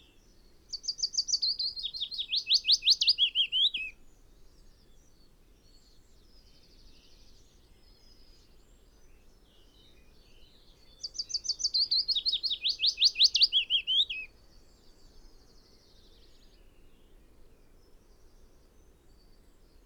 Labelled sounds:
Willow Warbler (Phylloscopus trochilus)
- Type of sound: song